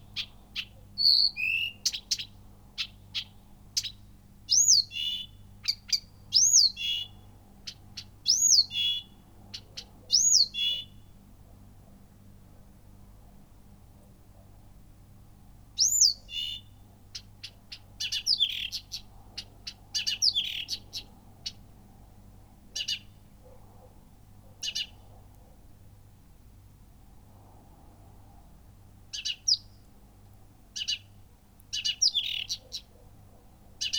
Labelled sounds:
Blyth's Reed Warbler (Acrocephalus dumetorum)